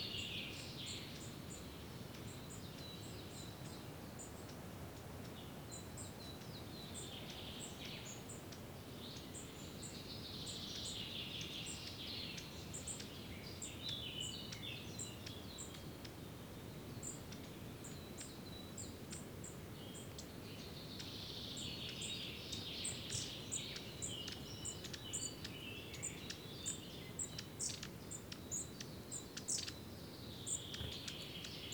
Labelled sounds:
Long-tailed Tit (Aegithalos caudatus)